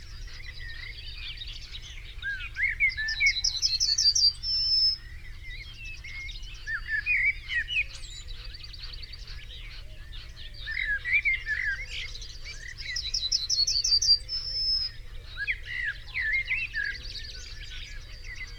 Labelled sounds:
Yellowhammer (Emberiza citrinella)
- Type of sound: song